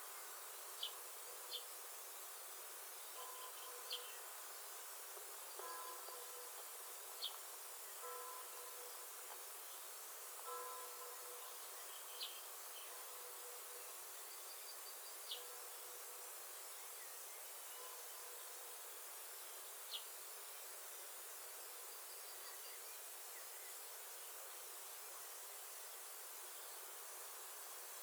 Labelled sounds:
Eurasian Tree Sparrow (Passer montanus)